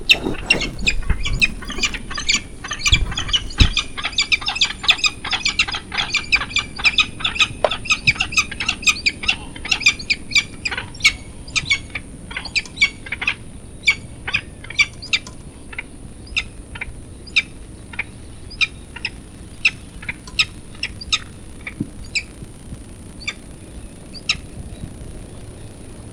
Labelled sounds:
Peregrine Falcon (Falco peregrinus)
- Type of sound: song
- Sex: female, male
- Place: Nhamundá, Amazonas, Brazil
- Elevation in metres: 0
- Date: 2017-03-04 07:30